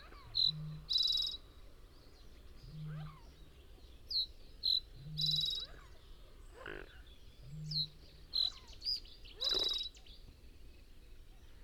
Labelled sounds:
Mute Swan (Cygnus olor)